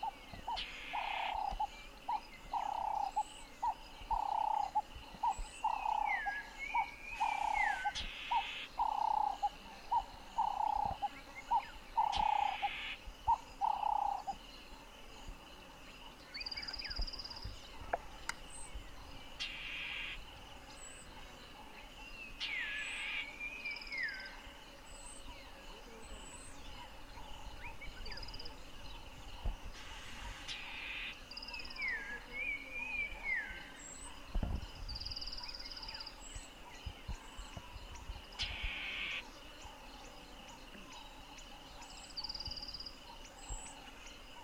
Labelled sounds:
Black Cuckooshrike (Campephaga flava)
- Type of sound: song